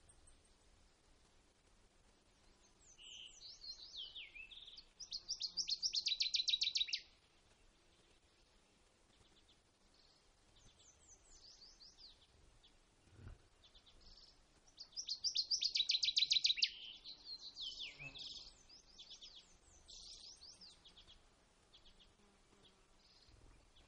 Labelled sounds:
Northern Waterthrush (Parkesia noveboracensis)
- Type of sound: song